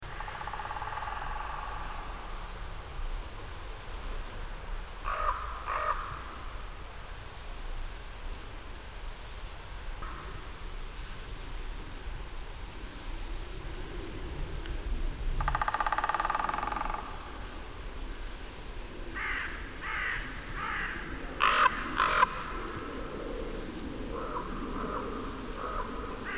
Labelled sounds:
Northern Raven (Corvus corax)
- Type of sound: call
- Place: Båtfors, Uppland, Sweden
- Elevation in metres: 0
- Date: 1992-03-21 09:20